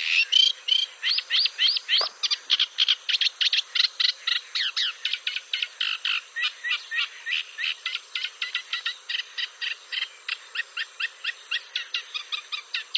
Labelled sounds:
African Reed Warbler (Acrocephalus baeticatus)
- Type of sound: song